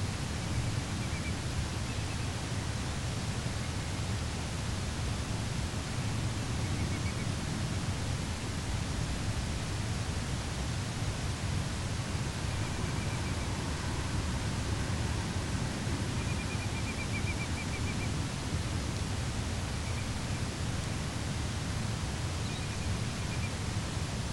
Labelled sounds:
Eurasian Whimbrel (Numenius phaeopus)
- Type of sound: nocturnal flight call